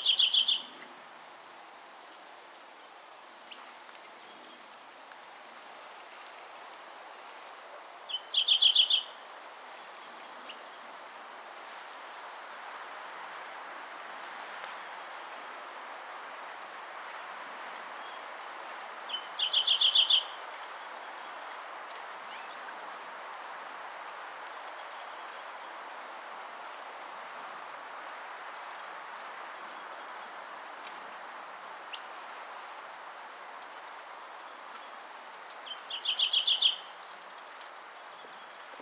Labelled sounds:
Olive Warbler (Peucedramus taeniatus)
- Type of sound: song